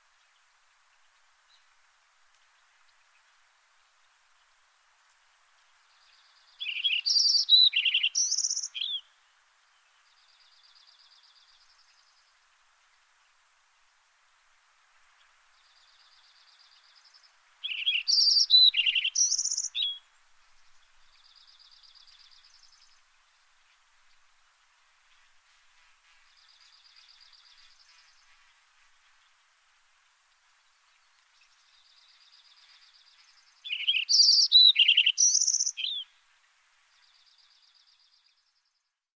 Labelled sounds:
Lincoln's Sparrow (Melospiza lincolnii)
- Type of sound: song